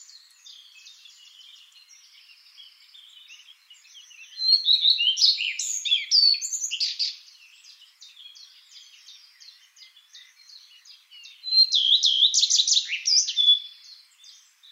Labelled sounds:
Common Redstart (Phoenicurus phoenicurus)
- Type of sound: song